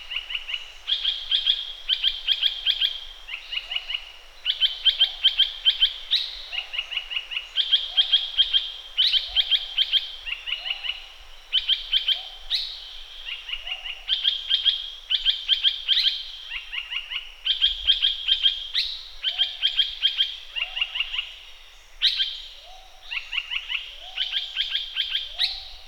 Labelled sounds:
Australian Logrunner (Orthonyx temminckii)
- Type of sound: call